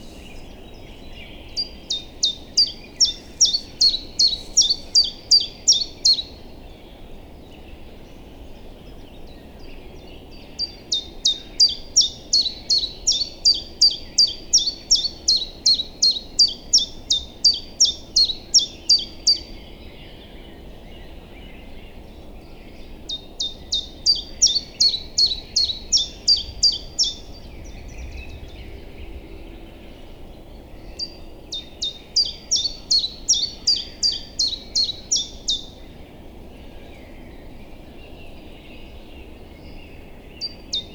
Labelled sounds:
Common Chiffchaff (Phylloscopus collybita)
- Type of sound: song